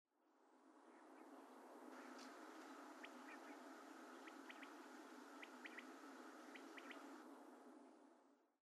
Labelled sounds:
Common Quail (Coturnix coturnix)
- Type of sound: call
- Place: Eemnes, Eemnes, Utrecht, Netherlands
- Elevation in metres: 0
- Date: 2019-05-26 01:51
- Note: Recording amplified Highpass filter against traffic noise Night recording in a village of a passing bird. bird not seen, no playback